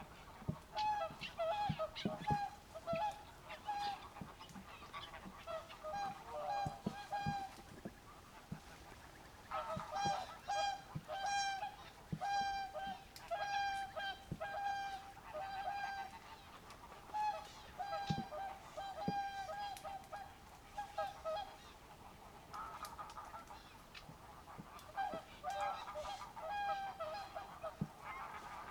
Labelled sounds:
Whooper Swan (Cygnus cygnus)
- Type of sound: call
- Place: Gmina Milicz (near Stawno), milicki, Dolnośląskie, Poland
- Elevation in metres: 100
- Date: 2020-08-05 11:13